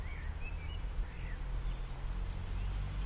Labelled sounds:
European Serin (Serinus serinus)
- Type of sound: song
- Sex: male
- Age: adult
- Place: Gmina Kęty (near Kęty), Powiat oświęcimski, Małopolskie, Poland
- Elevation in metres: 280
- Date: 2021-05-18 12:05